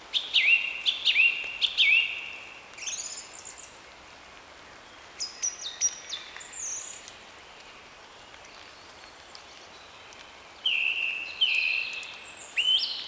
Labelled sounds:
Song Thrush (Turdus philomelos)
- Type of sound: song